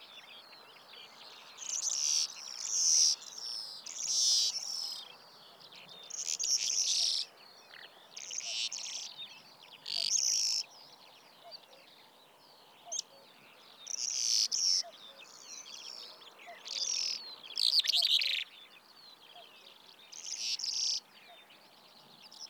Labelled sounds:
Calandra Lark (Melanocorypha calandra)
- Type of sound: call
- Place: Bessaparski Hills, Pazardzhik, Bulgaria
- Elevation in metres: 310
- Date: 2022-05-06 08:08